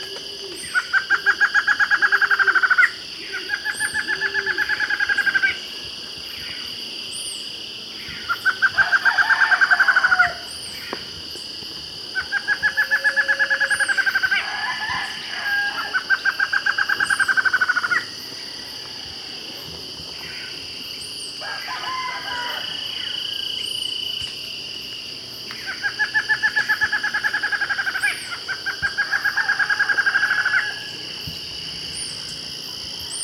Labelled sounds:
Lined Antshrike (Thamnophilus tenuepunctatus)
- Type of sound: song
- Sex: male
- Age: adult
- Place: Plataforma, San Martin, Peru
- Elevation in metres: 1600
- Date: 2022-11-09 07:00